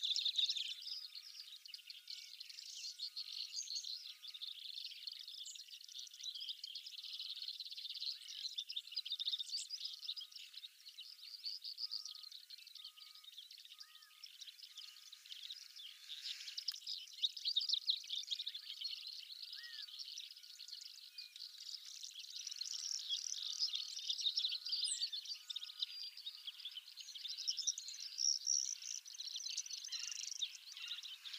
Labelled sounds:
Brewer's Sparrow (Spizella breweri)
- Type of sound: song